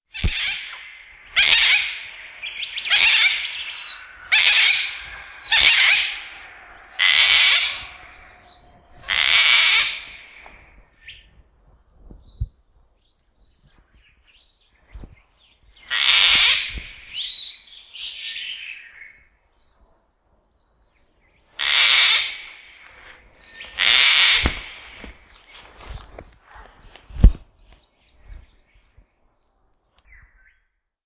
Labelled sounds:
Gang-gang Cockatoo (Callocephalon fimbriatum)
- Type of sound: call
- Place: South Gundagai, New South Wales, Australia
- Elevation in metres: 460
- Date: 2013-10-16 07:30